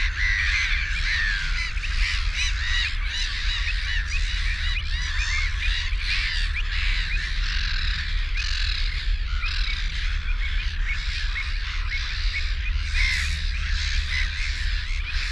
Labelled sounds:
Black-headed Gull (Chroicocephalus ridibundus)
- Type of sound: call, flight call
- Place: Suffolk Coastal District, Suffolk, England, United Kingdom
- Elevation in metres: 0
- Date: 2004-04-04 05:23
- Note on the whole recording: Black-headed gull calls soundscape ... Belpers Lagoon ... RSPB Havergate Island ... not filtered ... parabolic ... background noise ... time edited